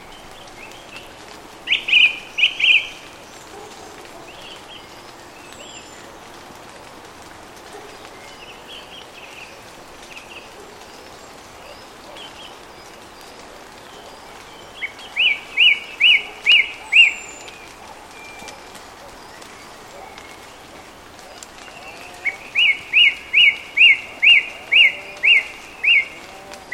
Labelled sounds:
Song Thrush (Turdus philomelos)
- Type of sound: song